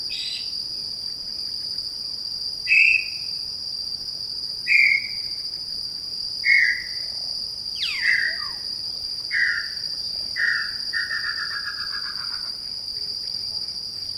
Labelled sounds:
Tataupa Tinamou (Crypturellus tataupa)
- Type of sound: song
- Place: Pilcomayo, Formosa, Argentina
- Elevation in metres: 80
- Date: 2018-04-19 09:00